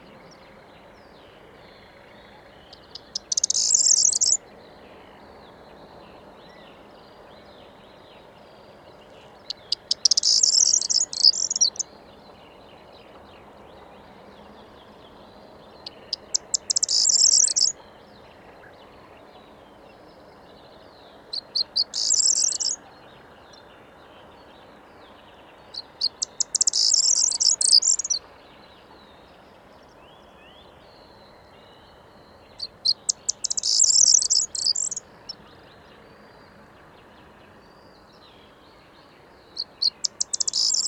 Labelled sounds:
Corn Bunting (Emberiza calandra)
- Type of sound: song